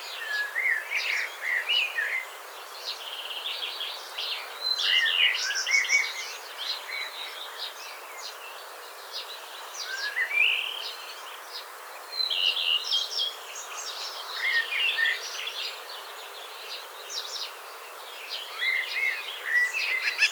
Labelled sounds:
Eurasian Wryneck (Jynx torquilla)
- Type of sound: song